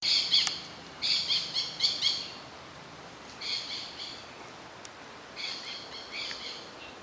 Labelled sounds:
Maroon-bellied Parakeet (Pyrrhura frontalis)
- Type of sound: flight call
- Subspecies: chiripepe
- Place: Balneário Camboriú, Balneário Camboriú, Santa Catarina, Brazil
- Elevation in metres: 70
- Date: 2014-08-19 10:30